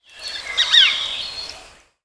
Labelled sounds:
White-bellied Drongo (Dicrurus caerulescens)
- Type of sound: call
- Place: Chitwan (near Ratnanagar), Narayani, Central Region, Nepal
- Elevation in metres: 190
- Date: 2012-03-29 16:00
- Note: 'Squeaky toy' double-note call